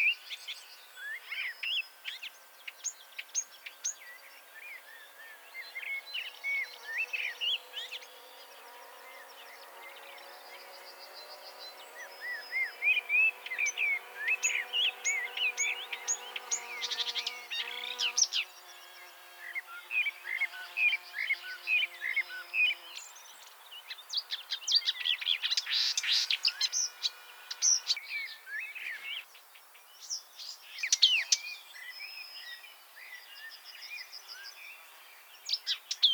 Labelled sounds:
Marsh Warbler (Acrocephalus palustris)